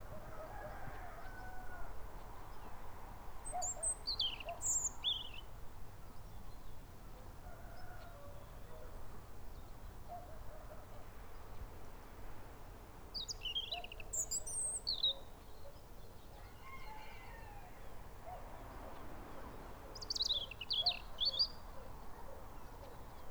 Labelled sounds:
European Robin (Erithacus rubecula)
- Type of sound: call, song
- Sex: male
- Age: adult
- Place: Rossa do Veiga, Portugal
- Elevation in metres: 20
- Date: 2022-11-14 07:56